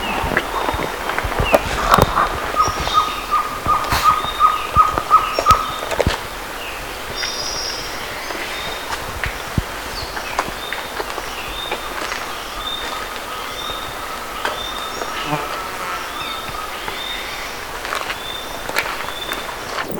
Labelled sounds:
Bar-tailed Trogon (Apaloderma vittatum)
- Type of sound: song
- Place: Kakamega Forest, Kenya
- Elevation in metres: 1570
- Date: 2000-07-16